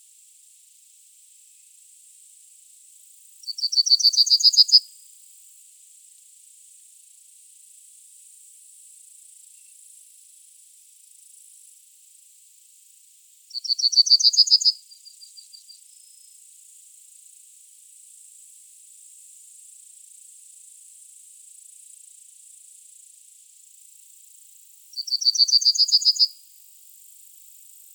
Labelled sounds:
Yellowhammer (Emberiza citrinella)
- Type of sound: song